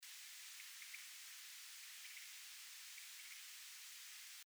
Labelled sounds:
Common Quail (Coturnix coturnix)
- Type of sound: call, flight call
- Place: Mortel, Mook en Middelaar, Limburg, Netherlands
- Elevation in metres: 20
- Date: 2018-05-20 23:39